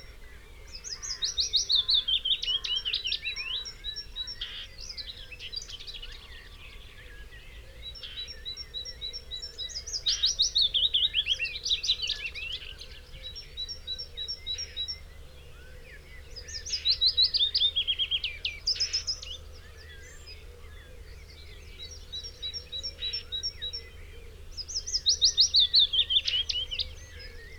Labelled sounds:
Willow Warbler (Phylloscopus trochilus)
- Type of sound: song